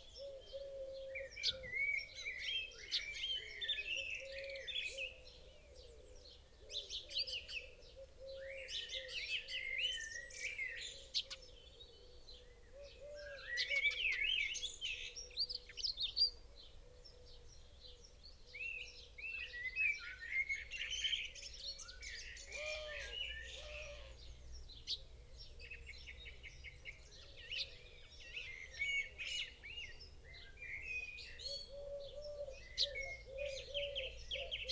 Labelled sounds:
Eurasian Tree Sparrow (Passer montanus)